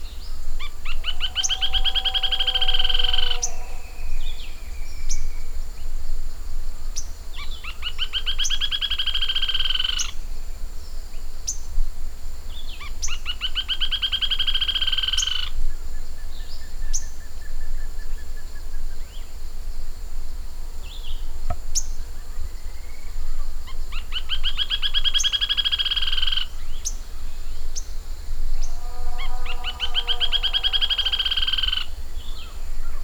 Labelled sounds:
Cinereous-breasted Spinetail (Synallaxis hypospodia)
- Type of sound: song